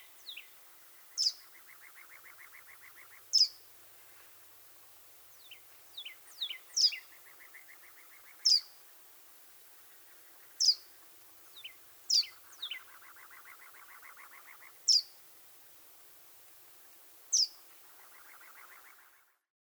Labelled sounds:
Verdin (Auriparus flaviceps)
- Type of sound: call